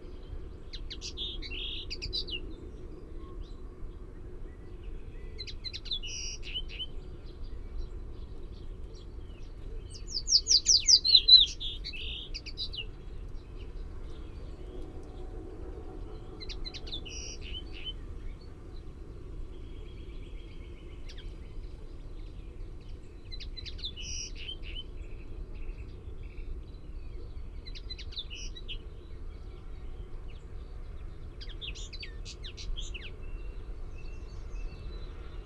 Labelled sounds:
Willow Warbler (Phylloscopus trochilus)
- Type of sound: song